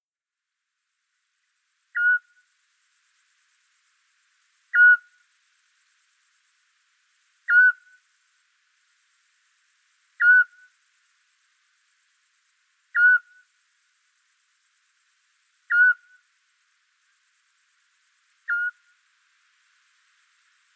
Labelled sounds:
Eurasian Scops Owl (Otus scops)
- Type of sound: song
- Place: Noirmoutier-en-l'Île, Vendée, Pays de la Loire, France
- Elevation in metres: 0
- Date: 2016-07-26 23:04